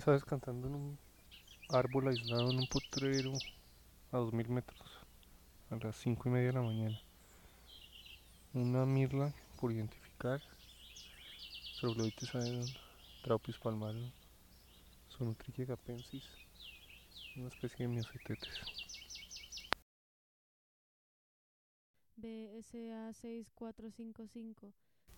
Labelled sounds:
House Wren (Troglodytes aedon)